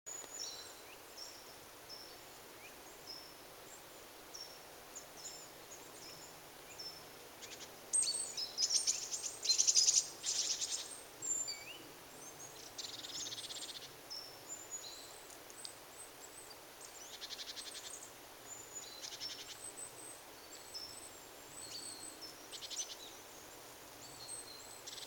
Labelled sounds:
Eurasian Blue Tit (Cyanistes caeruleus)
- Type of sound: call, song
- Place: La Teste-de-Buch, Gironde, Aquitaine, France
- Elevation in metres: 40